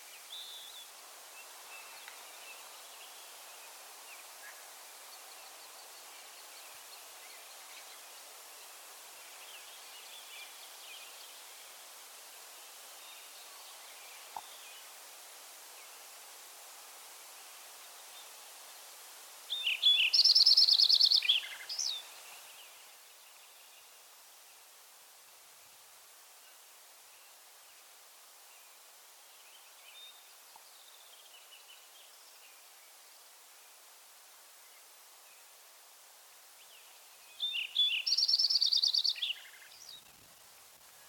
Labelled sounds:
Lincoln's Sparrow (Melospiza lincolnii)
- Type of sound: song